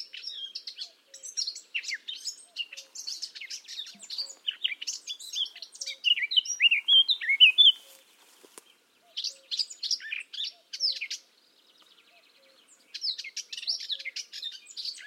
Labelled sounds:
Eurasian Blackcap (Sylvia atricapilla)
- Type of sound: song